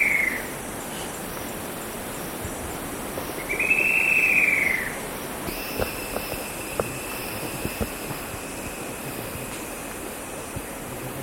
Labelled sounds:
Yellow-billed Kingfisher (Syma torotoro)
- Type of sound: song